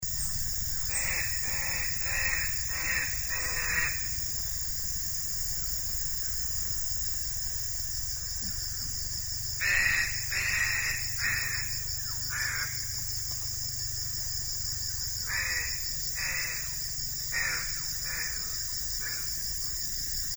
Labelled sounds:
Slender-billed Crow (Corvus enca)
- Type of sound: call
- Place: north-east of Kawalu, Peleng (site 2), Indonesia
- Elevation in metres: 50
- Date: 2011-06-26 06:50